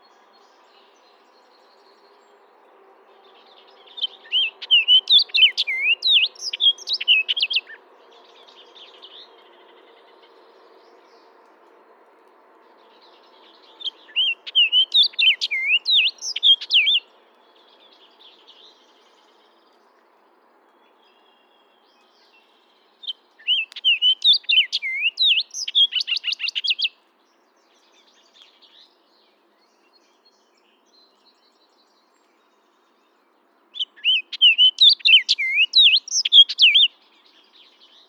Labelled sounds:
Orchard Oriole (Icterus spurius)
- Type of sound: song